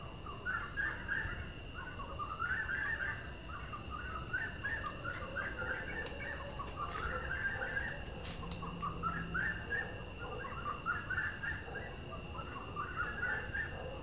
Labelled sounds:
Russet-naped Wood Rail (Aramides albiventris)
- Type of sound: call
- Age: adult
- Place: Chinameca, Chinameca, Veracruz, Veracruz, Mexico
- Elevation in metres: 40
- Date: 2024-02-10 18:23
- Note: Call of a flock during the dusk. Not seen the birds in order to know the number in the flock